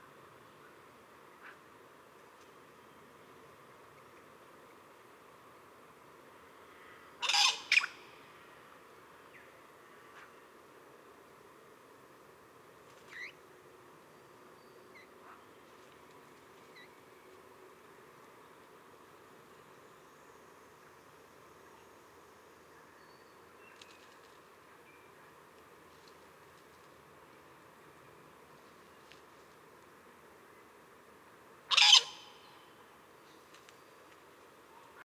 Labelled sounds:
Yellow Wattlebird (Anthochaera paradoxa)
- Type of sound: call